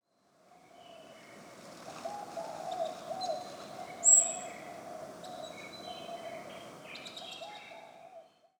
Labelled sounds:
Japanese Thrush (Turdus cardis)
- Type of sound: call
- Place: Tianlin Community, Shanghai, China
- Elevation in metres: 10
- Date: 2022-11-25 06:24